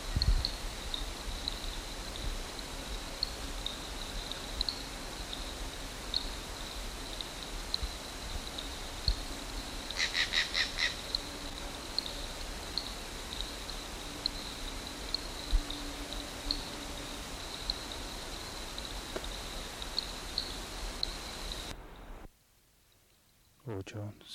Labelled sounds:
Inca Jay (Cyanocorax yncas)